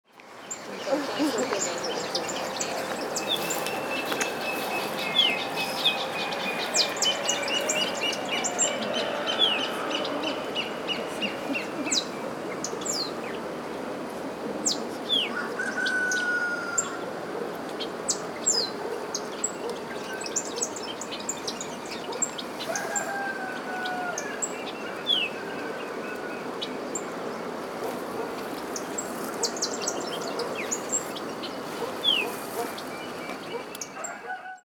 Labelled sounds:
Golden-rumped Euphonia (Chlorophonia cyanocephala)
- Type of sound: song
- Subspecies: insignis
- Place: Hoya de Loja, Parque Industrial, Ecuador
- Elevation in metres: 2000
- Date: 2017-09-06 10:00